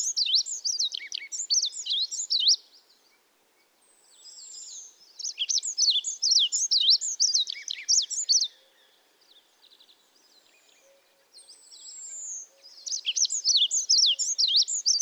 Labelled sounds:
Olive-backed Pipit (Anthus hodgsoni)
- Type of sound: song